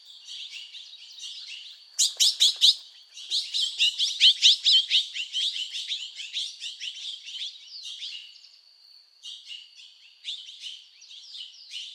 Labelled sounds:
Mexican Jay (Aphelocoma wollweberi)
- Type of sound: call